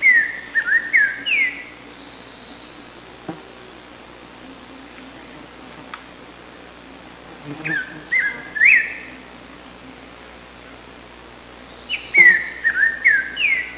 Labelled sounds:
Black-throated Grosbeak (Saltator fuliginosus)
- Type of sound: song